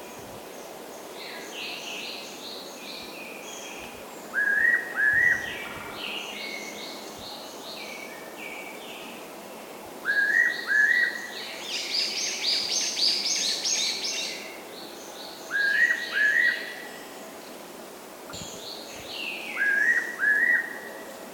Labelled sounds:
Fairy Pitta (Pitta nympha)
- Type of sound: song